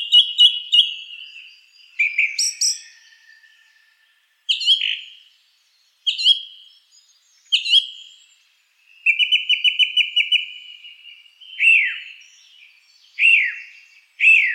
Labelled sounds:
Song Thrush (Turdus philomelos)
- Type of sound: song